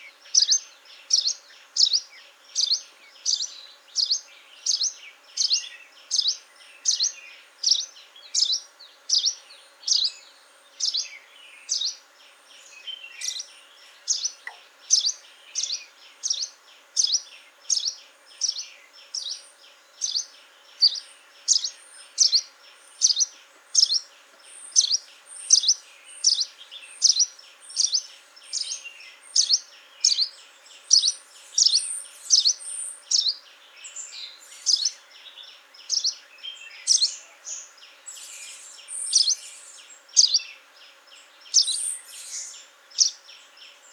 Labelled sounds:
Two-barred Warbler (Phylloscopus plumbeitarsus)
- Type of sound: call
- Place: Pak Sha O, Sai Kung District, New Territories, Hong Kong, China
- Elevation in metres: 70
- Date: 2021-03-09 09:00
- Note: Evergreen broadleaf secondary forest. Normalised, 7dB NR, 12dB HP 1kHz